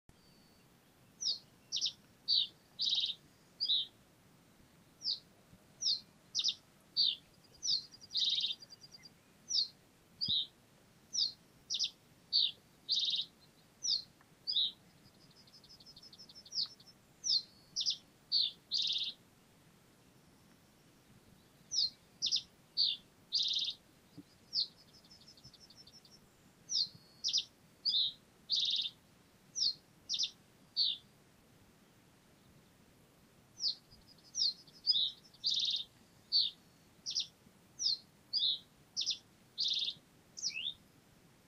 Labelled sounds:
Common Reed Bunting (Emberiza schoeniclus)
- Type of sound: song
- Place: Oder-Spree (near Tauche), Brandenburg, Germany
- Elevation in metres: 60
- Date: 2019-07-13 04:34